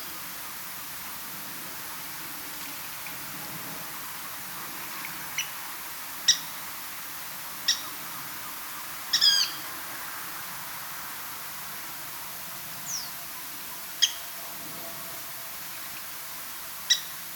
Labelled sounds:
Water Rail (Rallus aquaticus)
- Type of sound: call